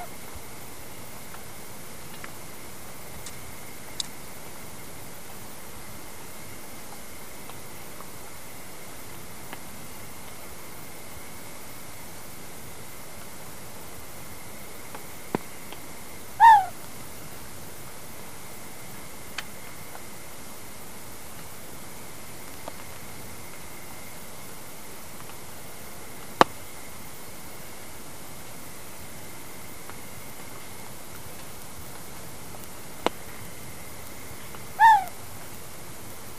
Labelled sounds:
Long-whiskered Owlet (Xenoglaux loweryi)
- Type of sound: song